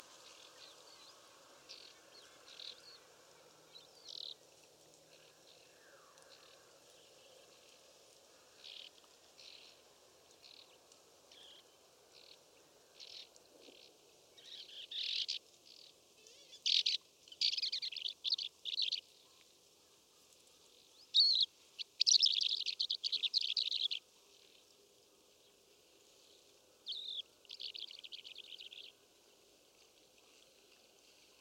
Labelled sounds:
Mediterranean Short-toed Lark (Alaudala rufescens)
- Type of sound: call, flight call, subsong
- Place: El Baix Ebre (near L'Ampolla), Tarragona, Catalunya, Spain
- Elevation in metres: 0
- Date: 2020-01-11 09:00
- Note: Calls and subsong from a single flyover